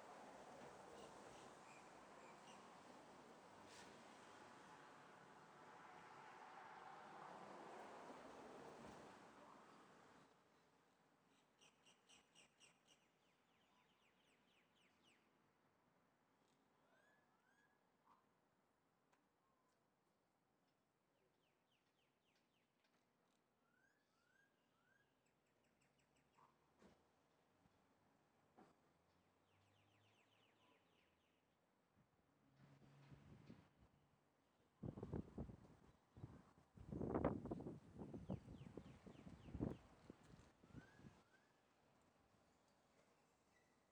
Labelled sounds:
Common Myna (Acridotheres tristis)
- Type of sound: song